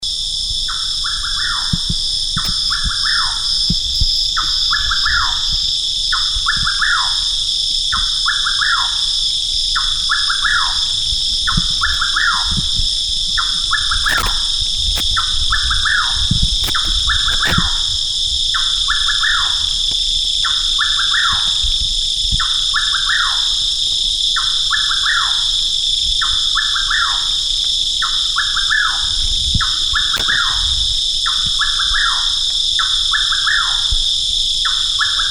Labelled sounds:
Rufous Nightjar (Antrostomus rufus)
- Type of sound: call
- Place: Puerto Lopez, Rio Humea (meta), Colombia
- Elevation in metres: 100
- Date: 2010-10-11 18:36